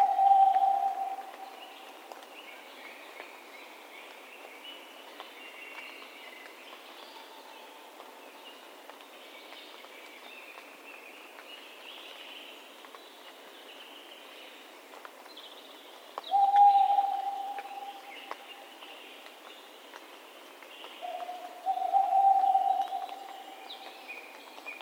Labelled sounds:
Tawny Owl (Strix aluco)
- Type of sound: song